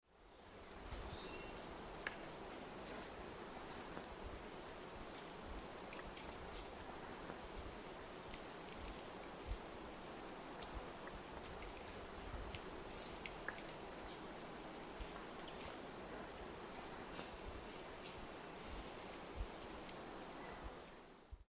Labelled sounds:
Saffron-crowned Tanager (Tangara xanthocephala)
- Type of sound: call, foraging calls
- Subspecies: venusta
- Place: Napo: 'Cabañas San Isidro', 1-2 km SW Cosanga, Ecuador
- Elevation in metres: 2050